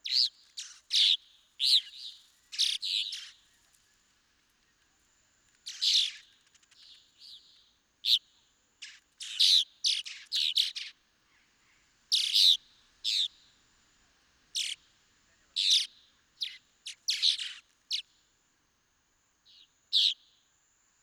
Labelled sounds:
Grey-breasted Martin (Progne chalybea)